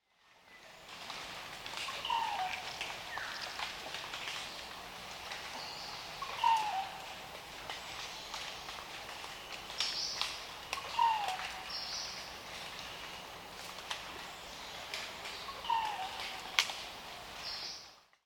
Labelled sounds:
Rufous Treepie (Dendrocitta vagabunda)
- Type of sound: song
- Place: Bardia National Park, Bheri, Mid-Western Region, Nepal
- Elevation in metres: 160
- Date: 2013-01-08 09:30
- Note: Soft song